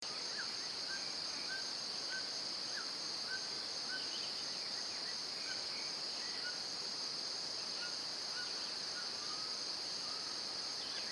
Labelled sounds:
White-throated Toucan (Ramphastos tucanus)
- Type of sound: song
- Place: Porto Estrela, Mato Grosso, Brazil
- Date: 2016-10-21 05:30